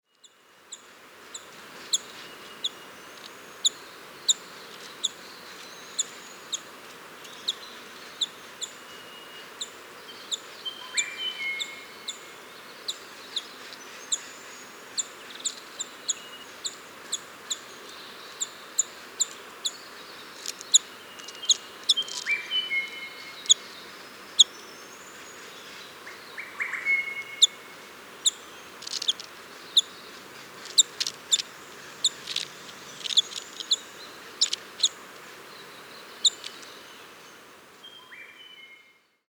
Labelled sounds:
Strong-billed Honeyeater (Melithreptus validirostris)
- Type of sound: call
- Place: Latrobe, Latrobe Council, Tasmania, Australia
- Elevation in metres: 10
- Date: 2019-10-03 09:00
- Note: Also sounds of it ripping eucalypt bark